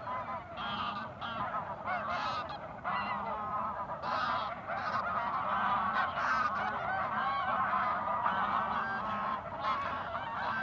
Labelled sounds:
Greylag Goose (Anser anser)
- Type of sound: flight call